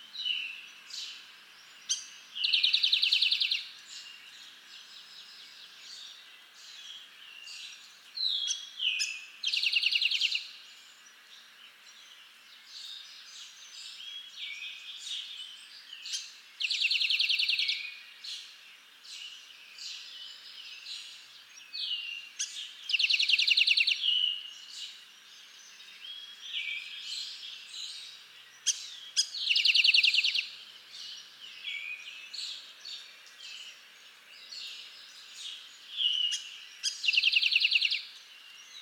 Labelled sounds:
Canyon Towhee (Melozone fusca)
- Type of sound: song